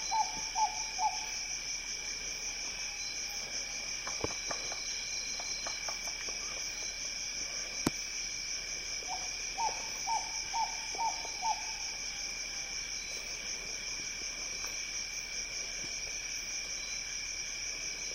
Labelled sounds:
Rainforest Scops Owl (Otus rutilus)
- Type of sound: call